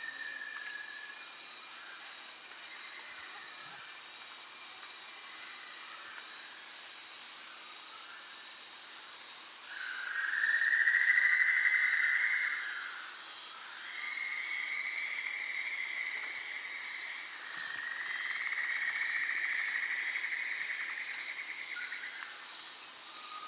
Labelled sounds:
Cinnamon-throated Woodcreeper (Dendrexetastes rufigula)
- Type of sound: song